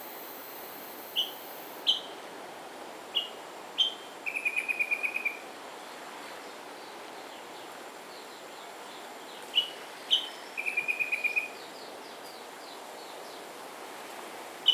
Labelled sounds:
Grey-eared Honeyeater (Lichmera incana)
- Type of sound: song